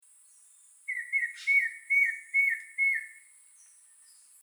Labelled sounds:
White-shouldered Antbird (Percnostola melanoceps)
- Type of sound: song
- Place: Limoncocha, Shushufindi, Sucumbios, Ecuador
- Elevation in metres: 220
- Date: 2021-10-18 10:00
- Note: recorded by Samsung Galxy A5(2017)- SM-A520F